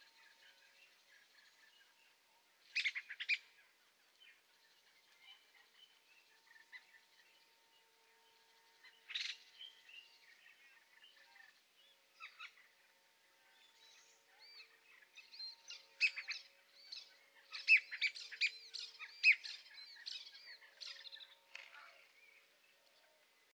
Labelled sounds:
Masked Laughingthrush (Pterorhinus perspicillatus)
- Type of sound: call